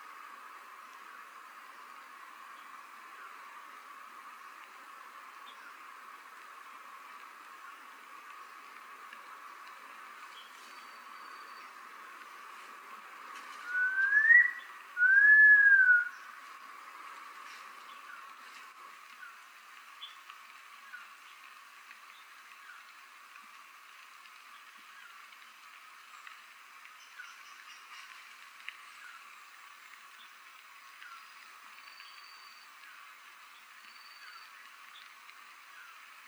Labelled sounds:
Barred Puffbird (Nystalus radiatus)
- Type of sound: song